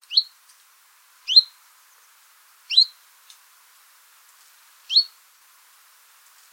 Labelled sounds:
Common Chiffchaff (Phylloscopus collybita)
- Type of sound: call
- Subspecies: abietinus
- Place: Hämeenlahti, Jyväskylä, Central Finland, Finland
- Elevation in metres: 80
- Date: 2010-08-07 07:00